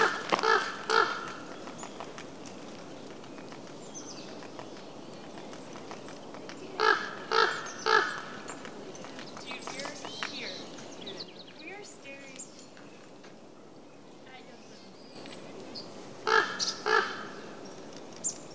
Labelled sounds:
Northern Raven (Corvus corax)
- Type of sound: call
- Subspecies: clarionensis
- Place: Glacier Point, Yosemite National Park, Mariposa, California, United States
- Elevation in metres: 2200
- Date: 2017-09-19 08:00
- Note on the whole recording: Lone bird calling on a rock, at c. 0:43 seconds a second calls in flight, lands on the same rock and proceeds to give two short series of calls while the first pair remains in situ